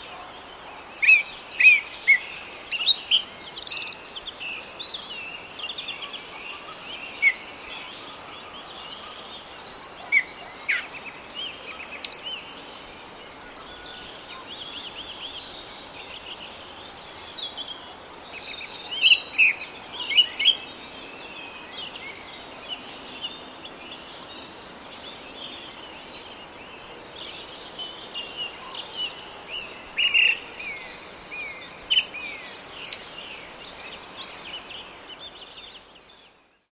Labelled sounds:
Song Thrush (Turdus philomelos)
- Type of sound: song